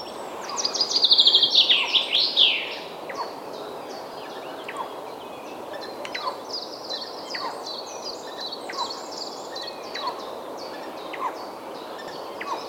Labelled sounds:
Eurasian Jay (Garrulus glandarius)